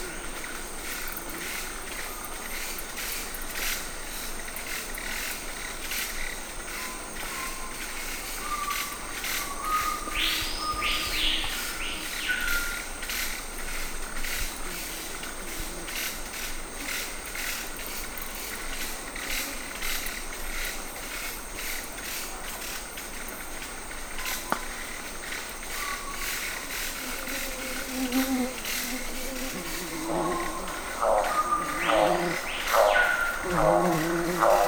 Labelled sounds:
Golden-collared Toucanet (Selenidera reinwardtii)
- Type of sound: canto